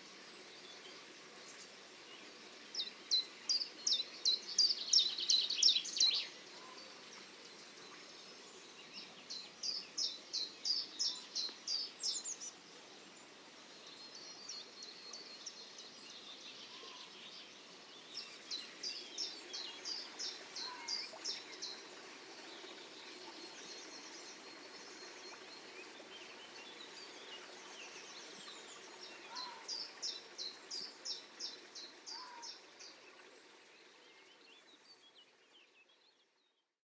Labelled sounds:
Common Chiffchaff (Phylloscopus collybita)
- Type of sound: song